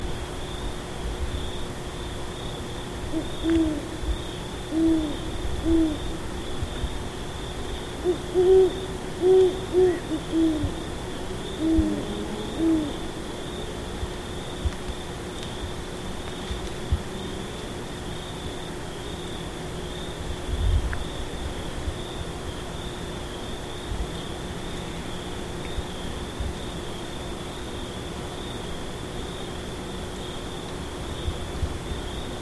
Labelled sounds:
Great Horned Owl (Bubo virginianus)
- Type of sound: call
- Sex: female, male
- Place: East Loma Alta Drive, Altadena, Los Angeles County, California, United States
- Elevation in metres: 460
- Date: 2016-12-05 23:57
- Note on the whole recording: Duetting male and female great horned owls recorded in a suburban neighborhood. Equipment: Sony PCM-M10 recorder and a Sennheiser ME67 microphone. The low cut filter was on and that probably reduced the volume of the sounds somewhat, unfortunately. Edits to the file: trimmed at both ends and amplified by 30 dB